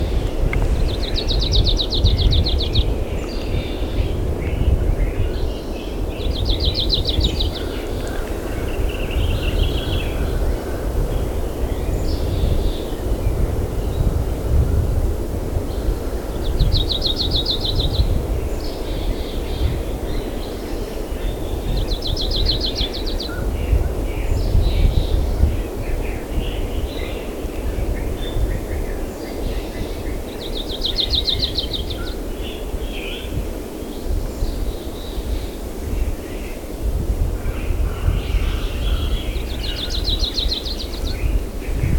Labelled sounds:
Grace's Warbler (Setophaga graciae)
- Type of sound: song
- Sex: male
- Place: Charlton Flat, Angeles National Forest, Los Angeles County, California, United States
- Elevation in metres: 1600
- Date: 2019-05-28 19:35
- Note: Recorded at a range of about 20 meters in an open forest while the bird was moving near the tops of some ponderosa pines. Unusual location for this species; uploaded primarily for documentation Equipment: Sony PCM-M10 and a Sennheiser ME67. Edits: trimmed